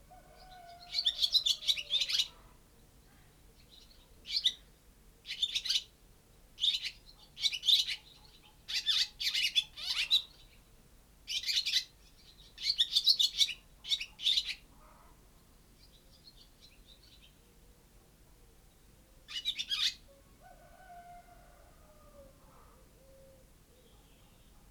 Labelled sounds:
Barn Swallow (Hirundo rustica)
- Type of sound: song